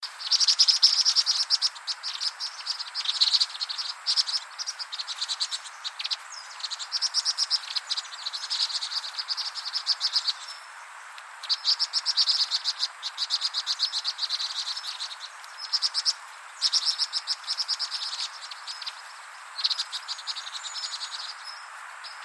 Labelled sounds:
Vinous-throated Parrotbill (Sinosuthora webbiana)
- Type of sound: call
- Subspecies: fulvicauda
- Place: Pohang-si, Gyeongsangbuk-do, South Korea
- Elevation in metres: 80
- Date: 2014-10-19 10:00
- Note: calls from flock of 50 birds moving along river edge